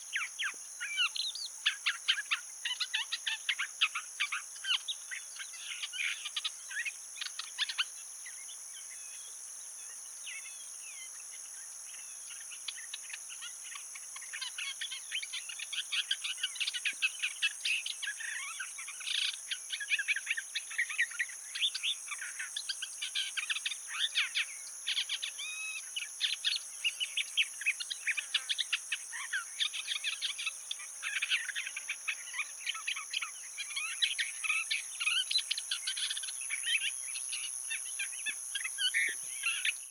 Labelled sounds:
Thick-billed Warbler (Arundinax aedon)
- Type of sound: song